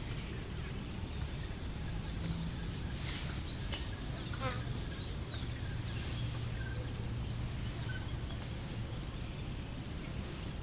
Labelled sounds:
African Pygmy Kingfisher (Ispidina picta)
- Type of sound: ta